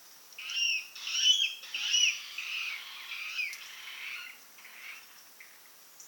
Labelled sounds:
Water Rail (Rallus aquaticus)
- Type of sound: call, song
- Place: Armorique Natural Regional Park (near Ouessant), Finistère, Bretagne, France
- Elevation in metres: 30
- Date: 2021-11-11 08:00